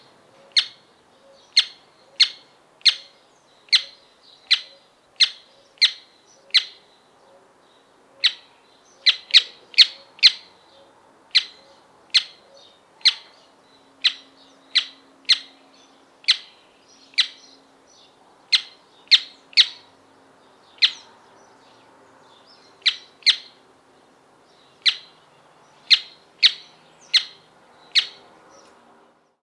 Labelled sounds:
Rufous Hornero (Furnarius rufus)
- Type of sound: call
- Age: adult
- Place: Brotas, Brotas, São Paulo, Brazil
- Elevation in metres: 650
- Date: 2020-12-26 07:30